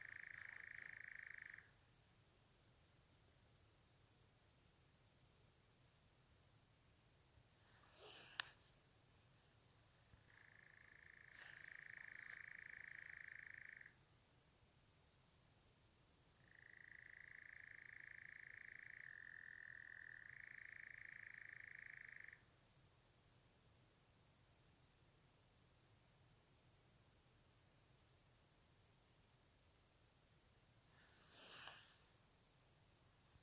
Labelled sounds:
European Nightjar (Caprimulgus europaeus)
- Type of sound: song